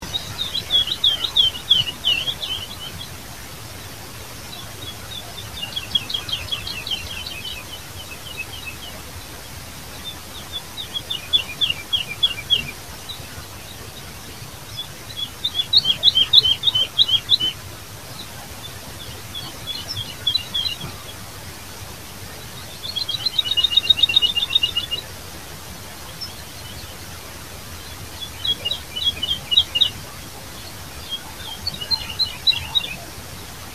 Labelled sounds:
Woodlark (Lullula arborea)
- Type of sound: song
- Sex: male
- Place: Markov kamak, Strelcha, Pazardzhik Province, Bulgaria
- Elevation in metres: 600
- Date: 2015-09-20 18:53
- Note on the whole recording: The bird sings both from a perch and in flight